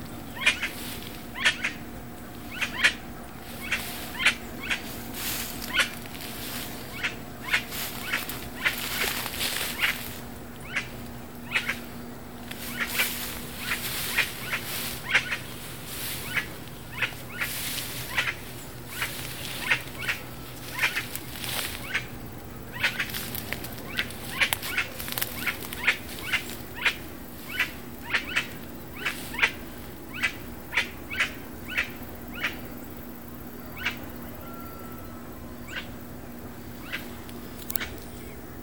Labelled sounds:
Colombian Chachalaca (Ortalis columbiana)
- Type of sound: begging call